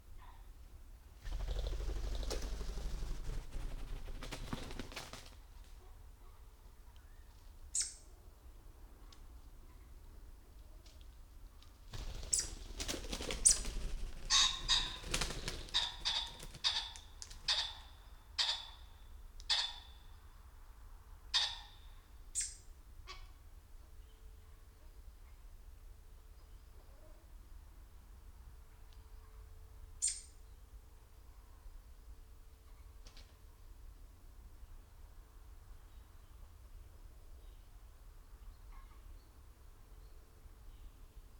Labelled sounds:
Common Pheasant (Phasianus colchicus)
- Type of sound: call, flight call, wing beats
- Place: Ryedale District (near West Lutton), North Yorkshire, England, United Kingdom
- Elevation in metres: 100
- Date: 2009-12-05